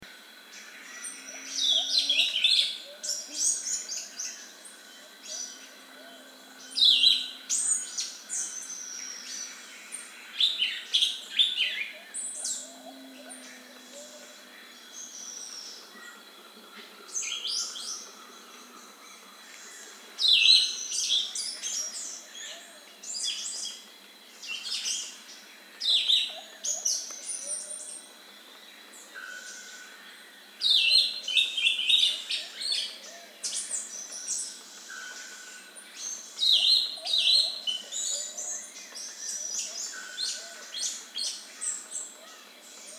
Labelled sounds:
Yellow-legged Thrush (Turdus flavipes)
- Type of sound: song
- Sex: male, uncertain
- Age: adult, uncertain
- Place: Reserva Biológica do Tinguá, Nova Iguaçu, RJ, Brazil
- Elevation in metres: 750
- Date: 2021-07-28 07:30